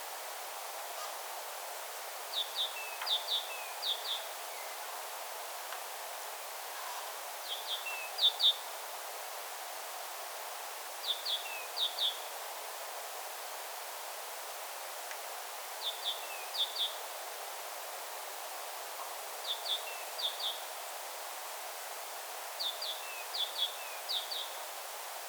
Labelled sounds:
Great Tit (Parus major)
- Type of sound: song